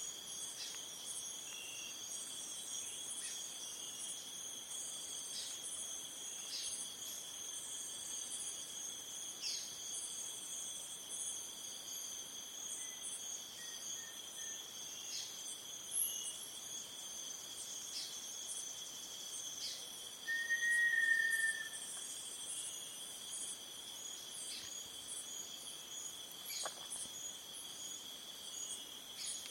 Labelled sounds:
Little Tinamou (Crypturellus soui)
- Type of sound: song